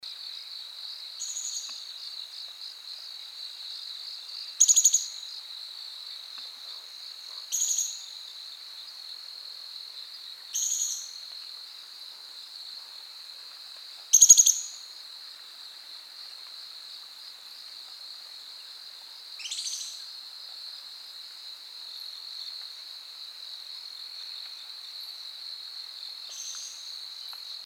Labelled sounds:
Bukidnon Woodcock (Scolopax bukidnonensis)
- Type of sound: nocturnal flight call
- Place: New Bataan, Compostela Valley, Davao Region, Philippines
- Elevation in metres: 1100
- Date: 2020-02-15 05:07